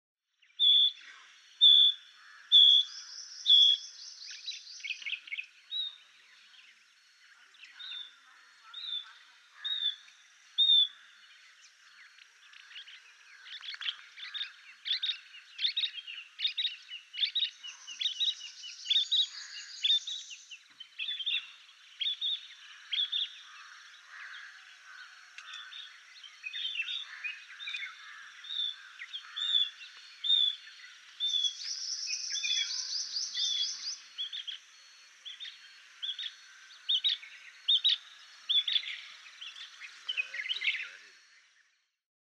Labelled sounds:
Painted Bush Quail (Perdicula erythrorhyncha)
- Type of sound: song
- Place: Near Bickatty, The Nilgiris County, Tamil Nadu, India
- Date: 2017-04-17 6:45